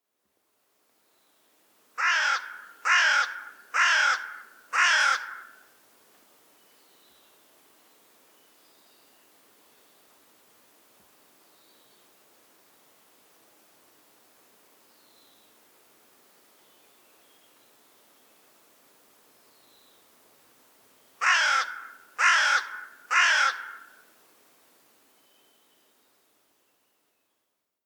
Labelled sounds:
Carrion Crow (Corvus corone)
- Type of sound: song
- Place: Essen-Werden, Ruhrgebiet, Nordrhein-Westfalen, Germany
- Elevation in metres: 90
- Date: 2016-07-22 05:33